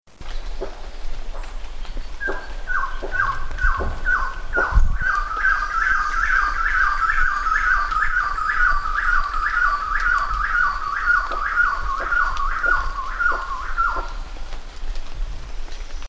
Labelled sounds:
Dark-backed Wood Quail (Odontophorus melanonotus)
- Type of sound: song
- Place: Mindo, Pichincha, Ecuador
- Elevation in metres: 1500
- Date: 2003-02-05 8:00